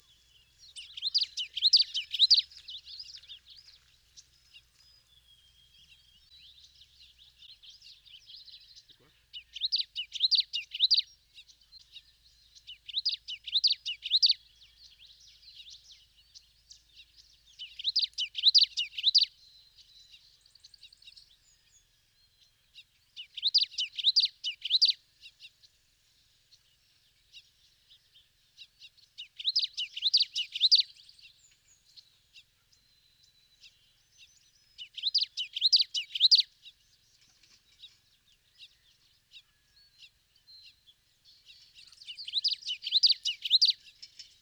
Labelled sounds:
Common Yellowthroat (Geothlypis trichas)
- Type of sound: song
- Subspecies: melanops
- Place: Tláhuac (near Ciudad de México), Ciudad de México, Mexico
- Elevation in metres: 2200
- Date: 2020-07-24 11:00